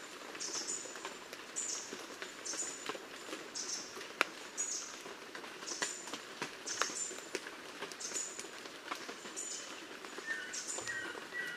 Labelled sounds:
White-bellied Antpitta (Grallaria hypoleuca)
- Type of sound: song